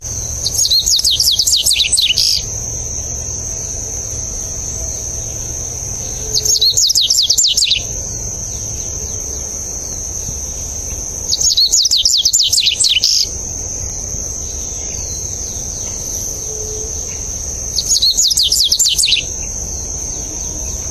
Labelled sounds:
Double-collared Seedeater (Sporophila caerulescens)
- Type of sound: song
- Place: Arenitas Blancas, Salto, Uruguay
- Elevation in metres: 10
- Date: 2011-01-18 10:30